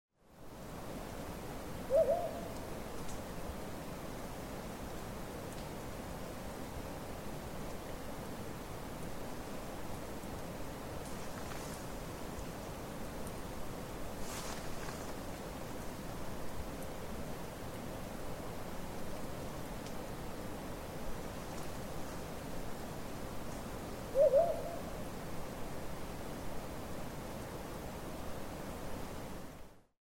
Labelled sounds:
Himalayan Owl (Strix nivicolum)
- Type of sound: song
- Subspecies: yamadae
- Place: Yushan National Park, Taiwan
- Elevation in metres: 3200
- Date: 2011-06-10 04:30